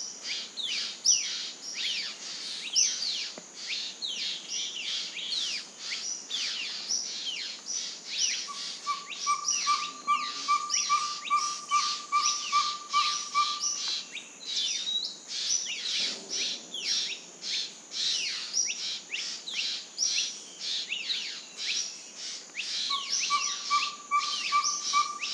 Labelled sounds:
Ferruginous Pygmy Owl (Glaucidium brasilianum)
- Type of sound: song